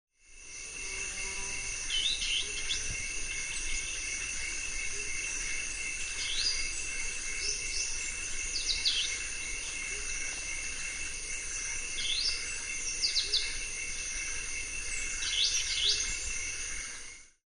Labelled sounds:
African Shrike-flycatcher (Megabyas flammulatus)